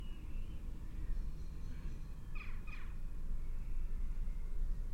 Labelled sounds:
Western Jackdaw (Coloeus monedula)
- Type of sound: nocturnal flight call
- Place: Great Britain, North Yorkshire, England, United Kingdom
- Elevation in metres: 30
- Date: 2020-04-26 02:30